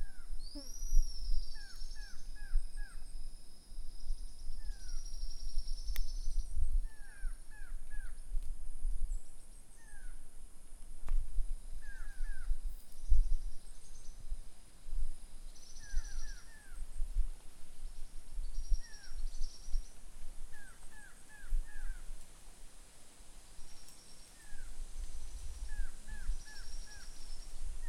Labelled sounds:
Blue-crowned Manakin (Lepidothrix coronata)
- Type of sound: song